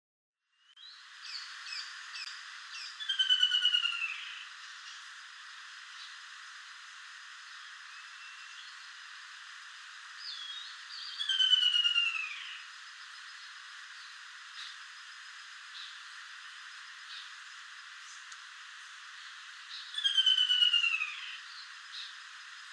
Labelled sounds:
Buff-throated Foliage-gleaner (Automolus ochrolaemus)
- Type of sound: song
- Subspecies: pallidigularis
- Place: Reserva Entreaguas, Coello - Cocora, Ibagué, Tolima, Colombia
- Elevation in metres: 1200
- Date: 2019-06-22 08:01